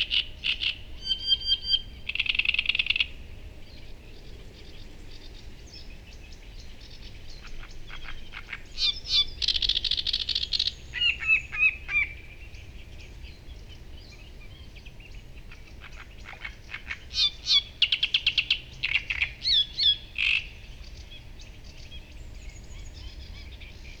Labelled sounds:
Great Reed Warbler (Acrocephalus arundinaceus)
- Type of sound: song